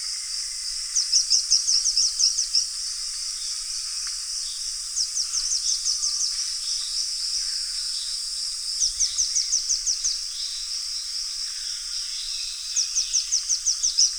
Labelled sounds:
Inambari Gnatcatcher (Polioptila attenboroughi)